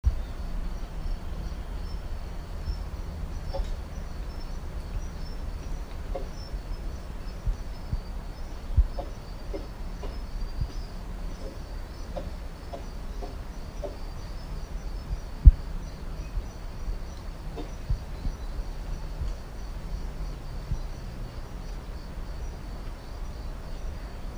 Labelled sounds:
Black Guan (Chamaepetes unicolor)
- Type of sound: call
- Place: University of Georgia, Costa Rica
- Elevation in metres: 1100
- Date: 2017-09-17 13:00